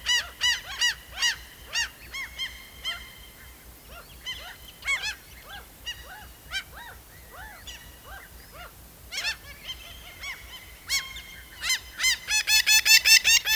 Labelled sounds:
Common Gull (Larus canus)